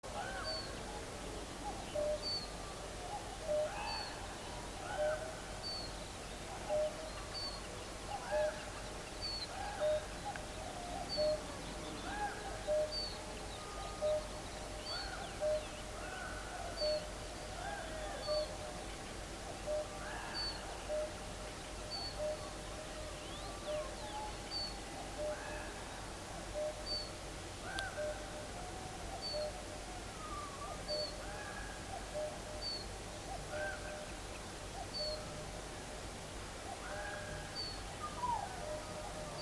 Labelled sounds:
Common Cuckoo (Cuculus canorus)
- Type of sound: aberrant, song
- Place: Khonuu, Momskiy Natsional'nyy Ulus, Respublika Sakha (Yakutiya), Russian Federation
- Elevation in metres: 200
- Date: 2021-06-07 07:00